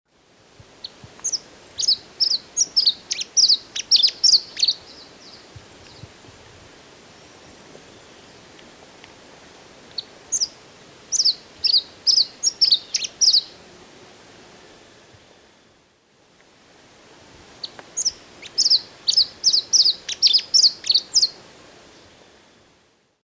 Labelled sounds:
Glossy Flowerpiercer (Diglossa lafresnayii)
- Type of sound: song
- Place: Pichincha: Yanacocha, Volcán Pichincha, Ecuador
- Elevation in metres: 3500